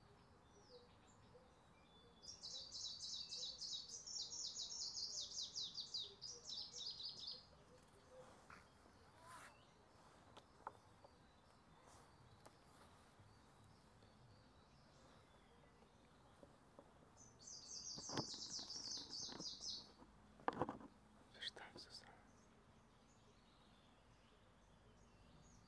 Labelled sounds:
Greenish Warbler (Phylloscopus trochiloides)
- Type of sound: song